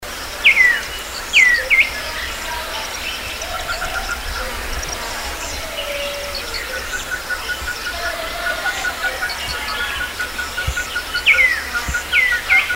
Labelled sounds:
African Emerald Cuckoo (Chrysococcyx cupreus)
- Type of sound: song
- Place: Lake Barombi Mbo, Cameroon
- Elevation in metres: 700
- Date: 2012-03-28
- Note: Singing from a distant tree behind the village